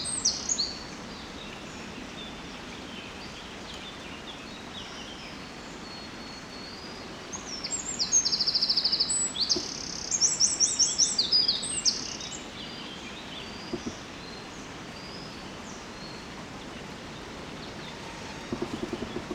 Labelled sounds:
Eurasian Wren (Troglodytes troglodytes)
- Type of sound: song